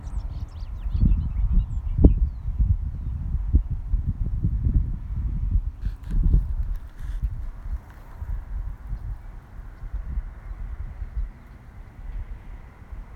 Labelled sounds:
Bobolink (Dolichonyx oryzivorus)
- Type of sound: song
- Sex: male
- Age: adult
- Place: McCall Lake and field, Boulder Cty, Colorado, United States
- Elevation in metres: 1600
- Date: 2021-05-16 11:48
- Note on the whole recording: Several males doing breeding display over wet grass field 40 yards away. Windy!